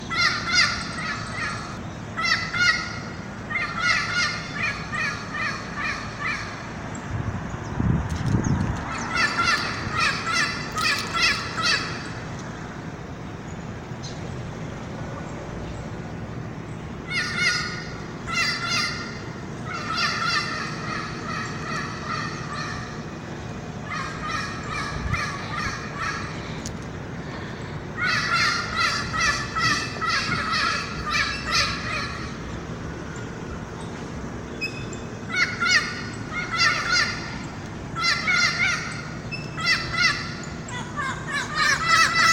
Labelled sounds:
Yellow-crowned Amazon (Amazona ochrocephala)
- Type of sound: song
- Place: Costa del Este, near Panama City, Panama
- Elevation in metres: 0
- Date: 2020-06-13 07:15